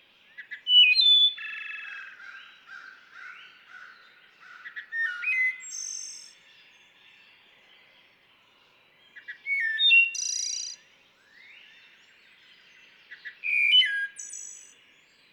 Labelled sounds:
Wood Thrush (Hylocichla mustelina)
- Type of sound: dawn song